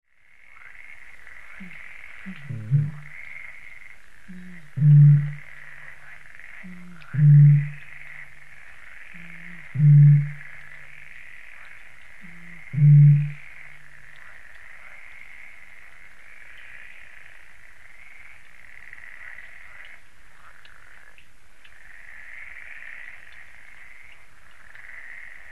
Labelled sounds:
Eurasian Bittern (Botaurus stellaris)
- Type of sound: song
- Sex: male
- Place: Pūre parish, Tukums Municipality, Latvia
- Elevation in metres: 50
- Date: 2016-05-24 23:35
- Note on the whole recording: Four songs in 7.5 minutes. Booms per song: 1x4, 2x5, 1x6. Recorded from webcam Bittern (Lielais dumpis), Tukums district, Pure parish, Latvia